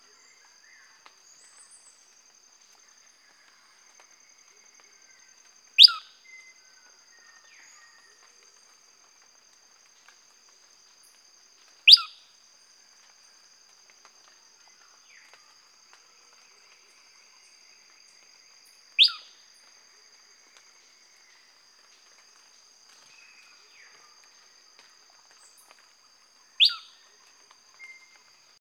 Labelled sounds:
Riverside Wren (Cantorchilus semibadius)
- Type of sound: call